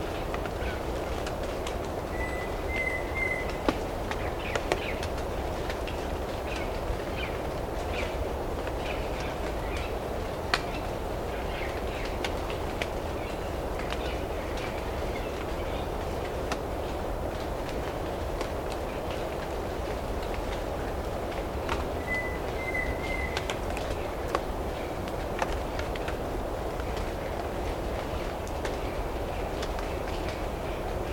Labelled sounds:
White-bellied Antpitta (Grallaria hypoleuca)